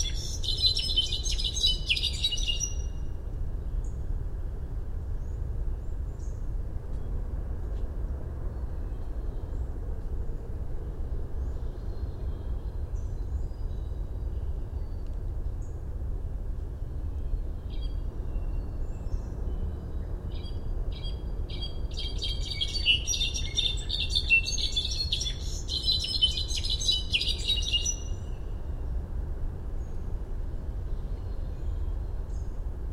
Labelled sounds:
Brown-backed Solitaire (Myadestes occidentalis)
- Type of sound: song